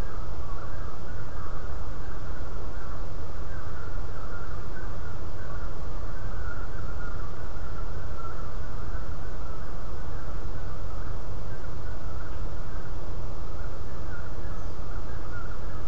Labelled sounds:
Black Tinamou (Tinamus osgoodi)
- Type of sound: song